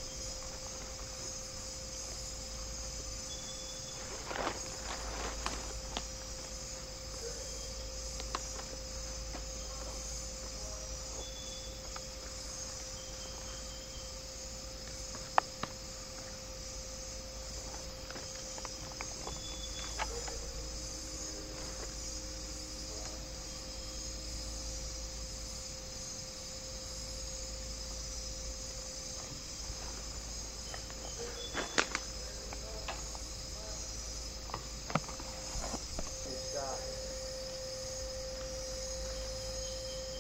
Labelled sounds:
Boatman Frog (Trachycephalus resinifictrix)
- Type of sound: kilometer east of Manacapuru ?